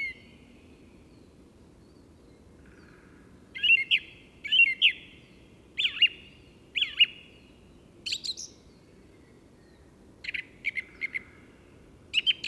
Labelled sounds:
Song Thrush (Turdus philomelos)
- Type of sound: song